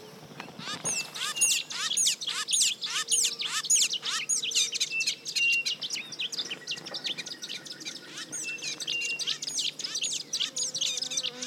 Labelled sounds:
Long-tailed Reed Finch (Donacospiza albifrons)